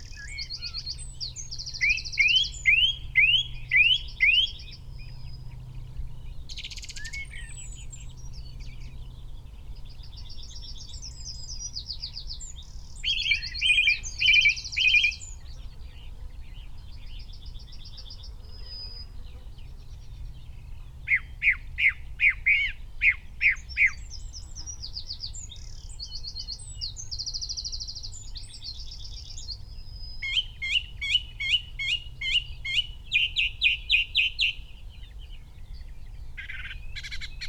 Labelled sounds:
Song Thrush (Turdus philomelos)
- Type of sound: song